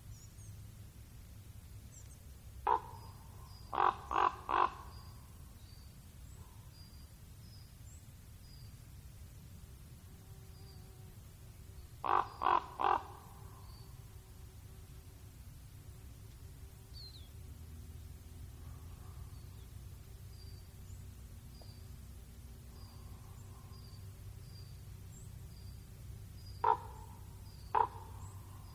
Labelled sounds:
Northern Raven (Corvus corax)
- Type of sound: call